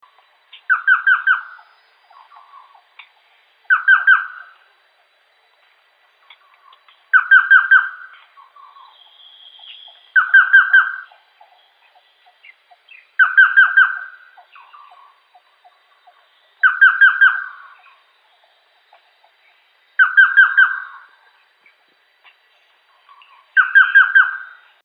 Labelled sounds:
Orange-breasted Trogon (Harpactes oreskios)
- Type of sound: song
- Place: Khao Nor Chuchi, trail B, Thailand
- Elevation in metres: 60
- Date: 2012-03-19